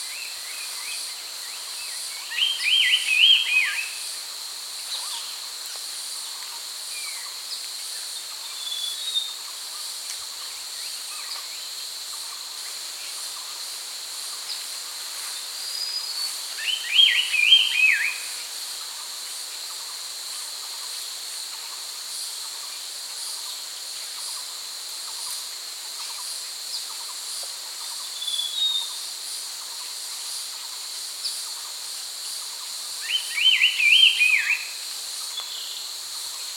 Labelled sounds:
Rufous-backed Sibia (Leioptila annectens)
- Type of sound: song
- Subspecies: eximia
- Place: Phường 4 (near Thành phố Đà Lạt), Thành phố Đà Lạt, Lâm Đồng, Vietnam
- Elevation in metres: 1400
- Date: 2018-03-28 15:40